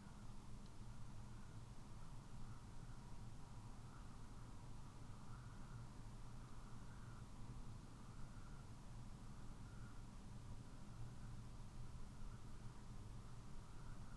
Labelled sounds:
Tawny Owl (Strix aluco)
- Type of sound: call